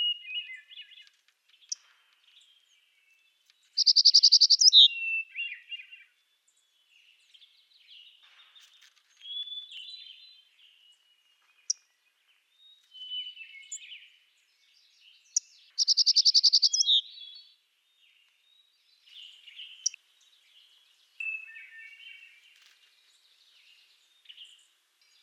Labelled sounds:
Yellow-eyed Junco (Junco phaeonotus)
- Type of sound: song